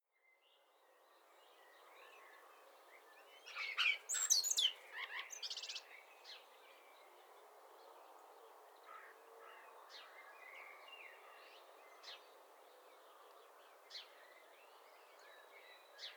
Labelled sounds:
Common Blackbird (Turdus merula)
- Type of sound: song
- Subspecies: merula
- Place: Hochdorf / Enz, Baden-Württemberg, Germany
- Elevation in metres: 360
- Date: 2022-03-20 07:45